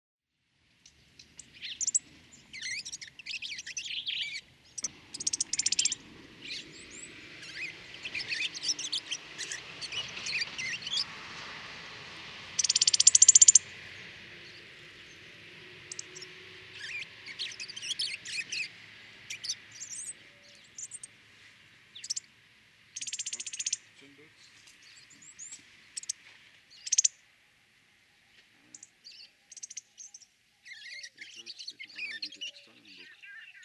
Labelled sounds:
Chestnut-crowned Sparrow-Weaver (Plocepasser superciliosus)
- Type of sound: call, subsong
- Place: Jemma Valley, Ethiopia
- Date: 2015-12-02 10:00